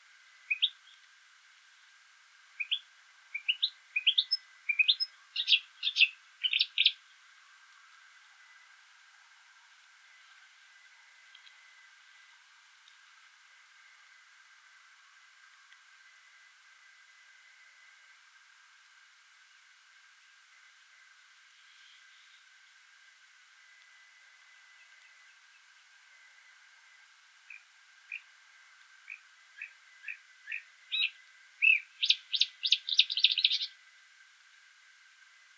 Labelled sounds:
Marsh Warbler (Acrocephalus palustris)
- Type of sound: song